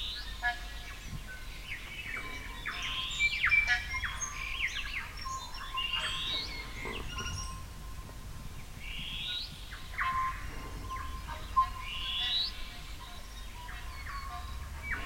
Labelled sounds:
Pacific Long-tailed Cuckoo (Urodynamis taitensis)
- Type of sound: call